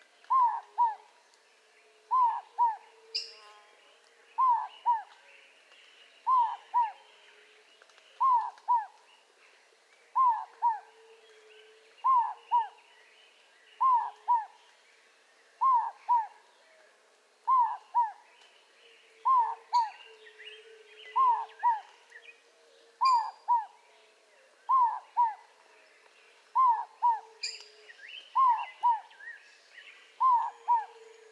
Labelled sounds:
Inca Dove (Columbina inca)
- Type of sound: song